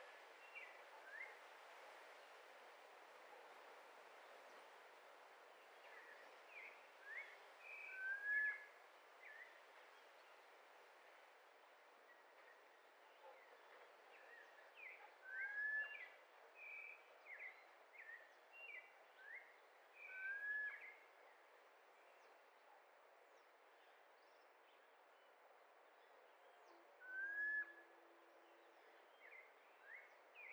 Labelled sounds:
Lesser Ground Cuckoo (Morococcyx erythropygus)
- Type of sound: call